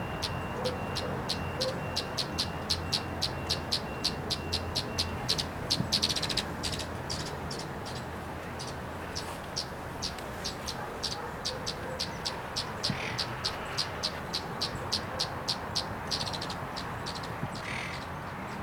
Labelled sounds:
Red-tailed Comet (Sappho sparganurus)
- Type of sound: call
- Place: Parque General San Martin, Mendoza Capital, Argentina
- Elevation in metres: 800
- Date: 2024-03-30 10:29